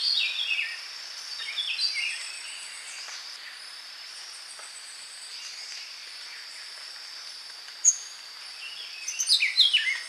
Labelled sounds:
Buff-throated Saltator (Saltator maximus)